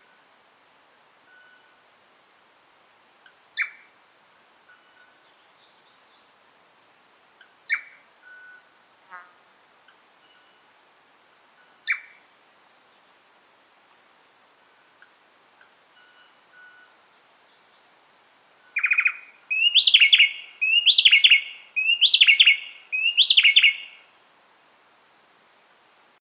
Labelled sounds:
Bay Wren (Cantorchilus nigricapillus)
- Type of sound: song